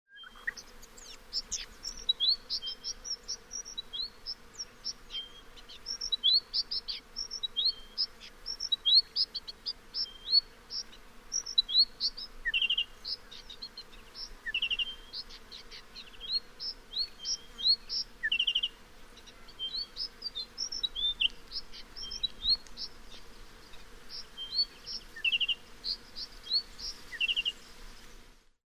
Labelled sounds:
Inland Thornbill (Acanthiza apicalis)
- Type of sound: song
- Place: Wyperfeld National Park, Victoria, Australia
- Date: 2023-10-17 16:00